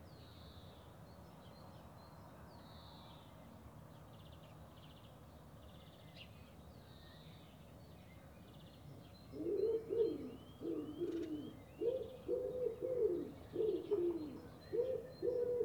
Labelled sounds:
Common Wood Pigeon (Columba palumbus)